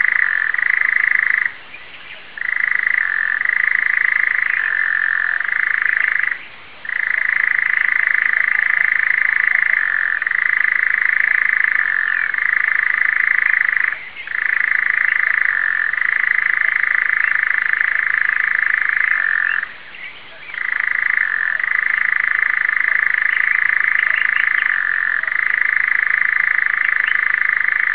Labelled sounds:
European Nightjar (Caprimulgus europaeus)
- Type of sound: song